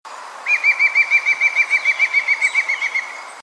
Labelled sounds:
Iberian Green Woodpecker (Picus sharpei)
- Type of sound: call, song
- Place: Sete Fontes, São Victor (near Braga) Braga, Portugal
- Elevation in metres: 220
- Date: 2018-05-09 12:27